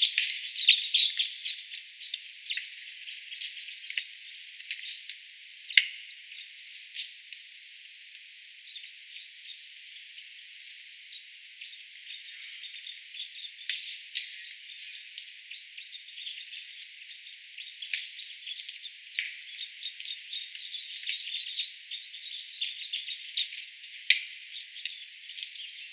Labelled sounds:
Red Crossbill (Loxia curvirostra)
- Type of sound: song